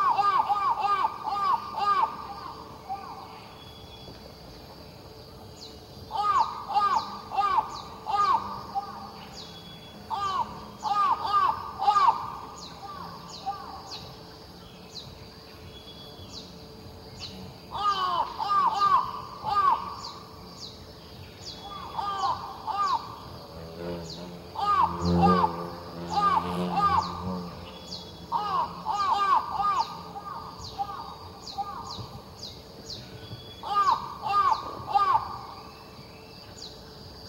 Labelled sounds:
Brown-headed Crow (Corvus fuscicapillus)
- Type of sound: song